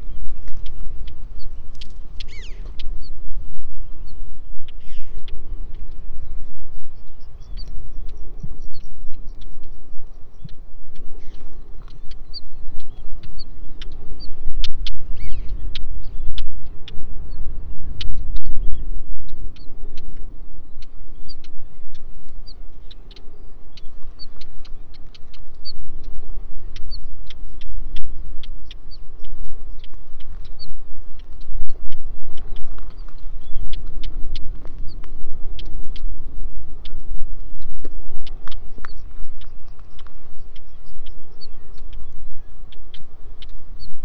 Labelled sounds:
Northern Wheatear (Oenanthe oenanthe)
- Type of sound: call
- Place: Tory Island, County Donegal, County Donegal, Ireland
- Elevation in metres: 10
- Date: 2023-06-17 07:30